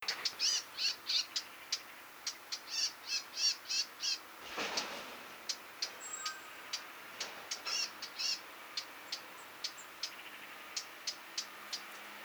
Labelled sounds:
Eurasian Blackcap (Sylvia atricapilla)
- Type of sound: alarm call
- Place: Brugge, West-Vlaanderen, Vlaanderen, Belgium
- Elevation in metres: 10
- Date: 2019-09-18 09:00